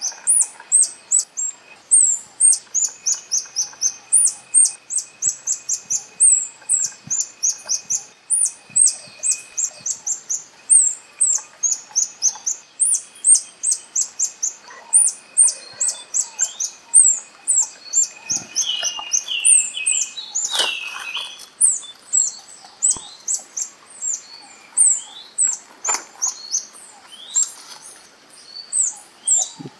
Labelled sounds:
Reddish Hermit (Phaethornis ruber)
- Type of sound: song